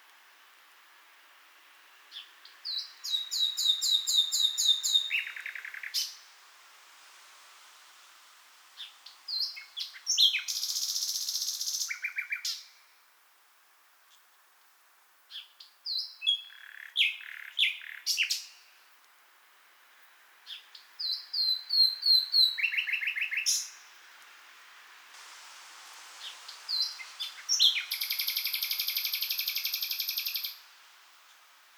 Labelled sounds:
Common Nightingale (Luscinia megarhynchos)
- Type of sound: song